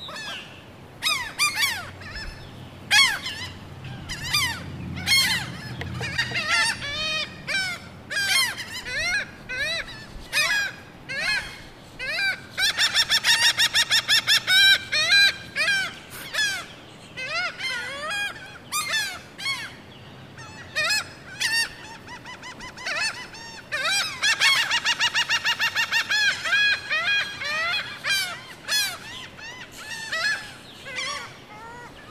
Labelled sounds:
Laughing Gull (Leucophaeus atricilla)